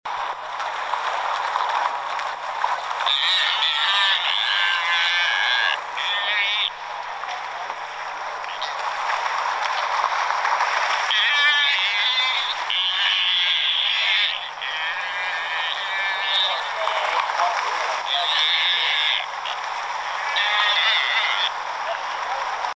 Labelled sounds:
Salvin's Albatross (Thalassarche salvini)
- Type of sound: big flock feeding alongside boat
- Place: Bounty Island, offshore, New Zealand
- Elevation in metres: 0
- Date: 2000-12-03 11:00